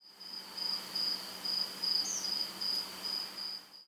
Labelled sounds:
European Pied Flycatcher (Ficedula hypoleuca)
- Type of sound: nocturnal flight call
- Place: Sagres, Vila do Bispo, Faro, Portugal
- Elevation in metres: 40
- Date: 2023-10-05 02:02